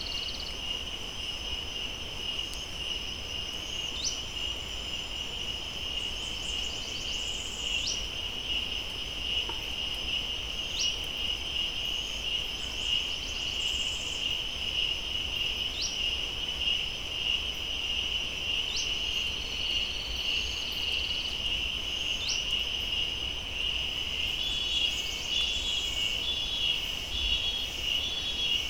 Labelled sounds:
Plain Xenops (Xenops minutus)